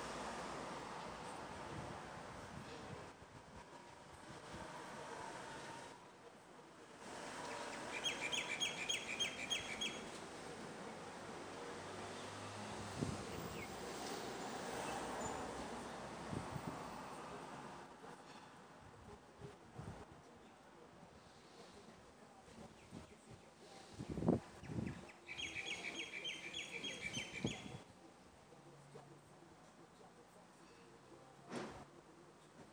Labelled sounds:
Common Myna (Acridotheres tristis)
- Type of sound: song